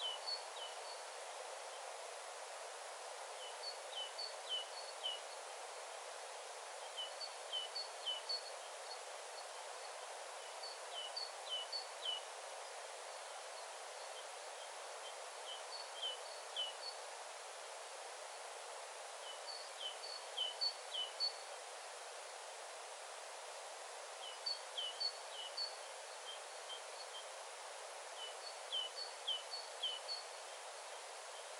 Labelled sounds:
Great Tit (Parus major)